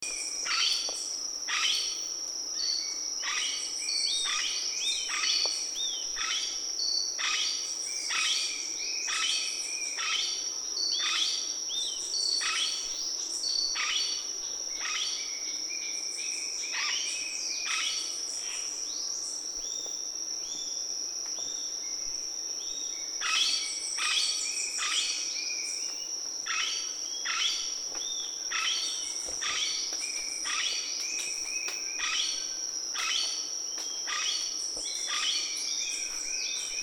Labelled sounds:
Blue-headed Parrot (Pionus menstruus)
- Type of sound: call
- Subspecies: reichenowi
- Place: RPPN Estação Veracel, Porto Seguro, Bahia, Brazil
- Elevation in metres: 90
- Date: 2015-10-02 07:00
- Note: FCF01538 - Fonoteca Casa da Floresta